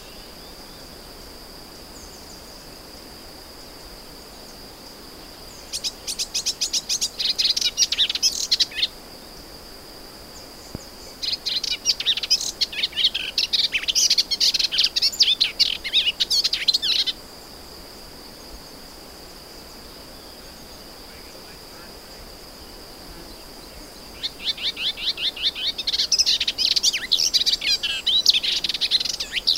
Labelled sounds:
Melodious Warbler (Hippolais polyglotta)
- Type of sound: song